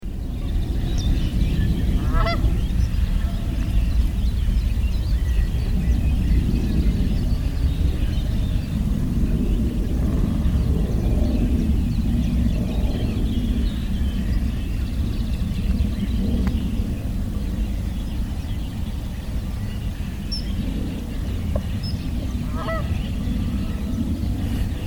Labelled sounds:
Canada Goose (Branta canadensis)
- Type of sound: Call
- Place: La Touvière, Avully, Genève, Switzerland
- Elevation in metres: 360
- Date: 2011-03-28
- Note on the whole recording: Single bird calling, on the Rhône river (French/Swiss border)